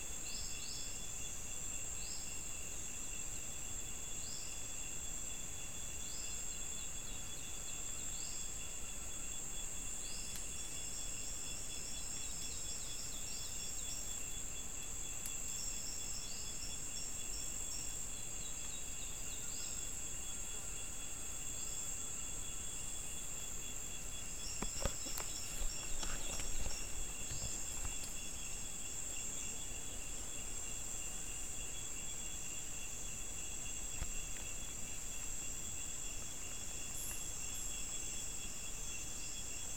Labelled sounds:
Olive-green Camaroptera (Camaroptera chloronota)
- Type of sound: song
- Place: Lompole, Bandundu, Mai-Ndombe, Congo (Democratic Republic)
- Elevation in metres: 360
- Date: 2023-02-22